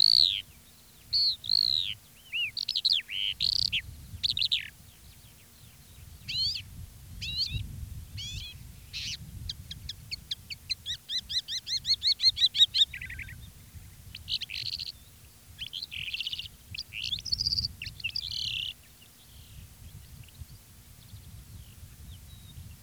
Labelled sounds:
Calandra Lark (Melanocorypha calandra)
- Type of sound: song